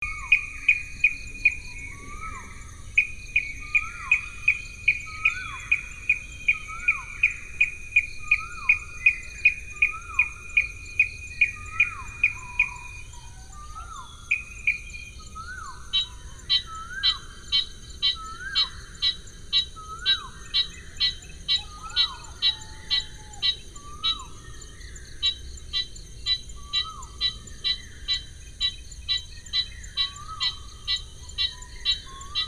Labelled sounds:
Greater Racket-tailed Drongo (Dicrurus paradiseus)
- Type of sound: call
- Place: Paikul Village, Melauli, Goa, India
- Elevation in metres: 100
- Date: 2010-05-06 05:30